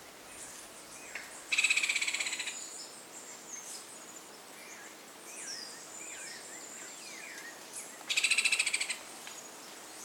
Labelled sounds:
Red-crowned Woodpecker (Melanerpes rubricapillus)
- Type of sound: call